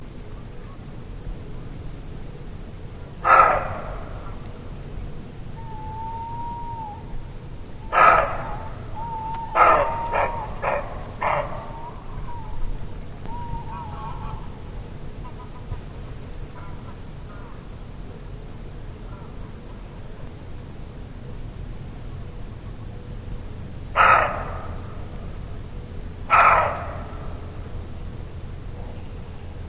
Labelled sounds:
Tawny Owl (Strix aluco)
- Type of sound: Roe deer, song
- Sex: male
- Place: Werkendam, Werkendam, Noord-Brabant, Netherlands
- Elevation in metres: 0
- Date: 2016-05-01 22:00